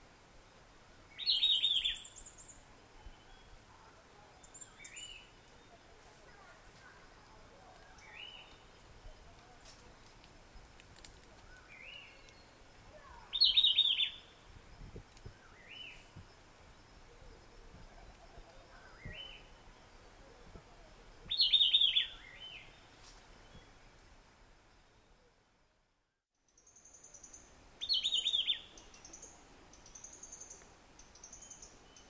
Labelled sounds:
Chin Hills Wren-Babbler (Spelaeornis oatesi)
- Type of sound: song